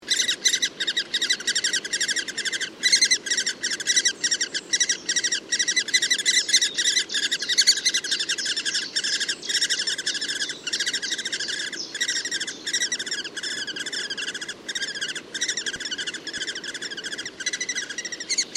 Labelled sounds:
Great Spotted Woodpecker (Dendrocopos major)
- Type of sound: begging call
- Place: Bialowieza, Poland
- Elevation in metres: 170
- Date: 2012-05-19 00:00